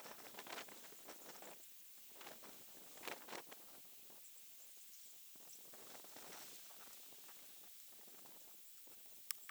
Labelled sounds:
Sierra Nevadan Grasshopper (Chorthippus nevadensis)
- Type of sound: calling song
- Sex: male
- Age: adult
- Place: Andalusia, Granada, Albergue Universitario, Carretera de Granada a Sierra Nevada, Pradollano, Monachil, Comarca de la Vega de Granada, Spain
- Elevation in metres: 2511
- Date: 2022-07-03 13:40